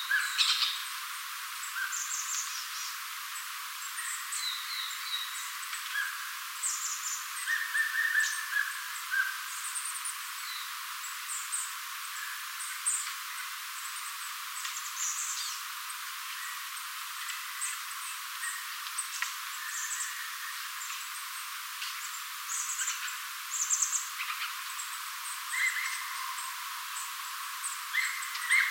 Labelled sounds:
Canada Jay (Perisoreus canadensis)
- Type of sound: call